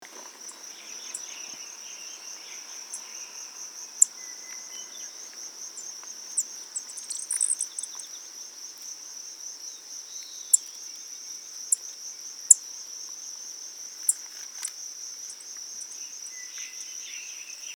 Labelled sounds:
Chipping Sparrow (Spizella passerina)
- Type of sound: call
- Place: Oak Draw Rd, Custer State Park, South Dakota, United States
- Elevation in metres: 1200
- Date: 2015-06-22 11:00
- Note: Calls from a bird that appeared to be agitated by my presence along the side of a gravel road. Filtered lightly below 1kHz